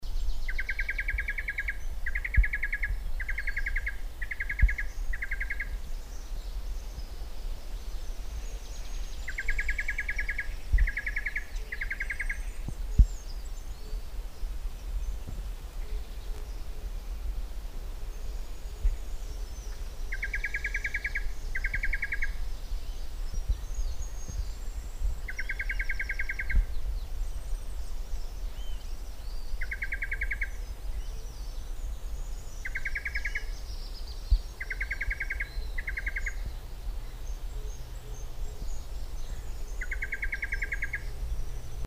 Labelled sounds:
Western Tinkerbird (Pogoniulus coryphaea)
- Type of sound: song
- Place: Ndop, Ngo-Ketunjia, Northwest, Cameroon
- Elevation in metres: 2200
- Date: 2011-11-18 07:30